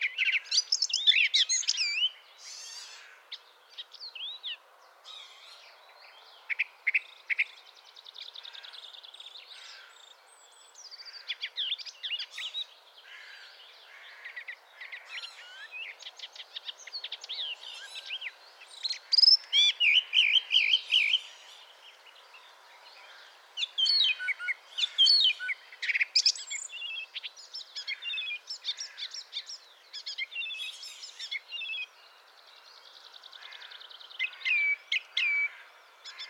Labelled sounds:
Song Thrush (Turdus philomelos)